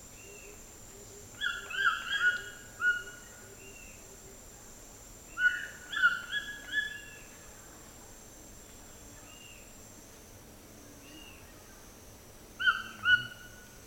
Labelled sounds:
White-throated Toucan (Ramphastos tucanus)
- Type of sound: song